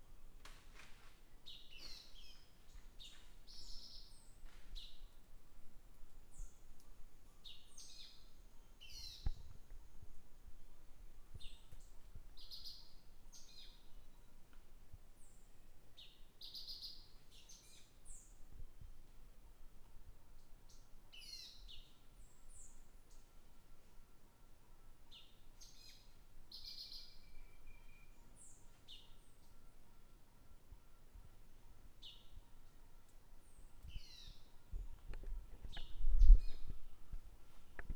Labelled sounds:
Orange-bellied Euphonia (Euphonia xanthogaster)
- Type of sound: call